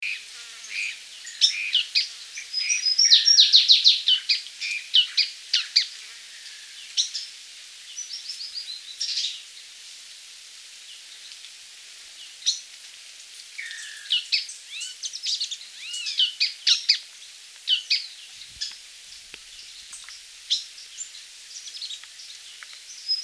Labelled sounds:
Hoary-throated Spinetail (Synallaxis kollari)
- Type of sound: song
- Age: adult
- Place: Amajari, Roraima, Brazil
- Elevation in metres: 110
- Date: 2022-01-14 08:57